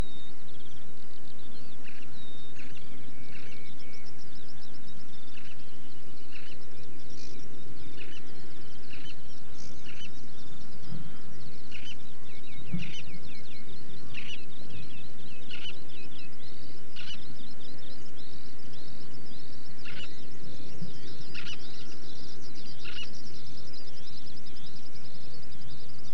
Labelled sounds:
Roseate Tern (Sterna dougallii)
- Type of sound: flight call
- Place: Tacumshane, Wexford, County Wexford, Ireland
- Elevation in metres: 0
- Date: 2022-06-01 07:30